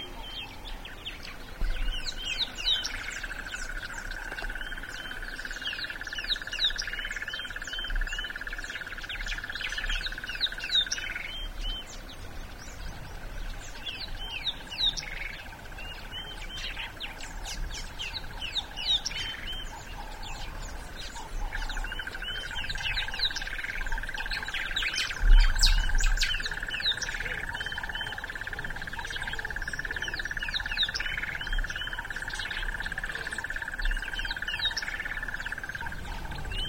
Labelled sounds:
Crested Barbet (Trachyphonus vaillantii)
- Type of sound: call